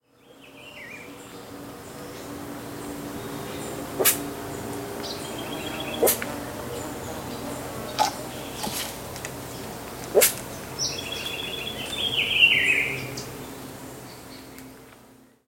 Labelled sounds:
Black Vulture (Coragyps atratus)
- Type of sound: call
- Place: Matoury, La Levée, French Guiana
- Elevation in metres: 10
- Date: 2019-08-28 11:00
- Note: 4 birds at a trash thrown on the ground. Come perching 5m above me, very excited and alarmed